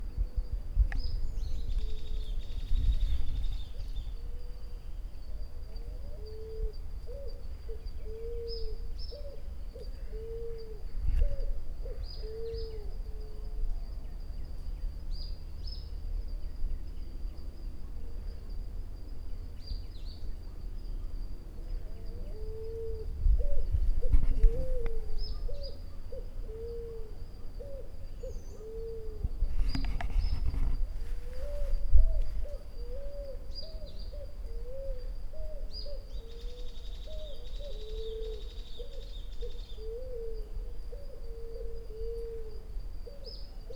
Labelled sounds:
Grey Elaenia (Myiopagis caniceps)
- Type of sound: song
- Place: Santa Cruz de Monte Castelo, Paraná, Brazil
- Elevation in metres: 420
- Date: 2022-08-03 07:10
- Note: There's a mystery species at the beggining of the record, it comes again at 00:35